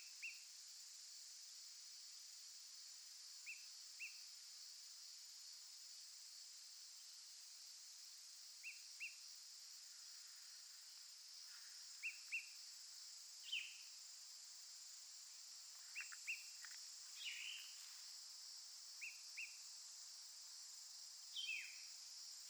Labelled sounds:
Greater Pewee (Contopus pertinax)
- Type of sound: call